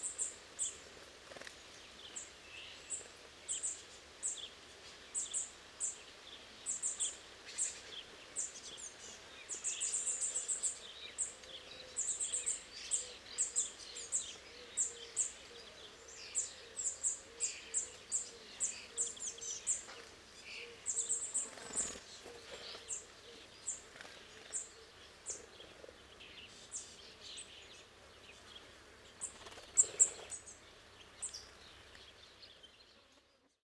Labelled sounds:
Hawfinch (Coccothraustes coccothraustes)
- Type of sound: alarm call